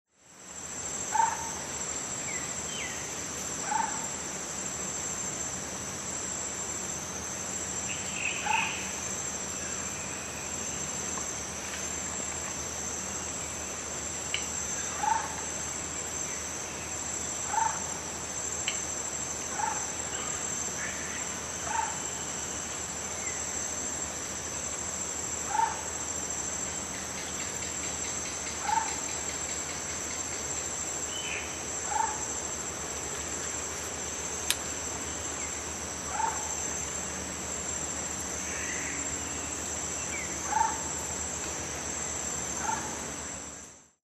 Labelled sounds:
Lineated Barbet (Psilopogon lineatus)
- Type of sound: song
- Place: KSNP; Kuala Selangor, Selangor, Malaysia
- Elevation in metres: 10
- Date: 2015-12-27 11:00